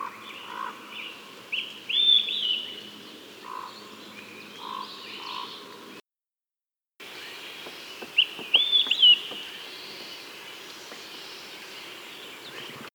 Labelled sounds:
Olive-sided Flycatcher (Contopus cooperi)
- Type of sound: song
- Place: Widgeon Creek, British Columbia, Canada
- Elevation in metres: 10
- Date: 2019-06-24 13:00